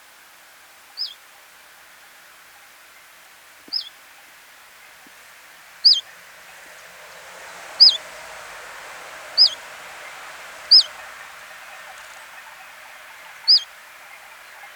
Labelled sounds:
Common Chiffchaff (Phylloscopus collybita)
- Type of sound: call
- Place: Bavaria (near Schliersee), Oberbayern, Bayern, Germany
- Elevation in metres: 800
- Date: 2017-05-05 16:00
- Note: sweeoo call